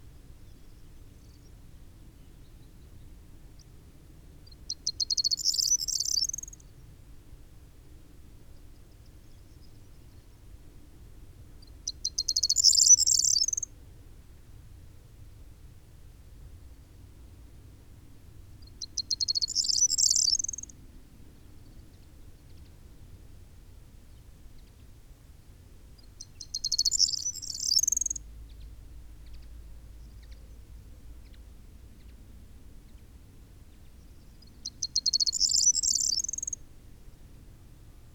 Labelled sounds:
Corn Bunting (Emberiza calandra)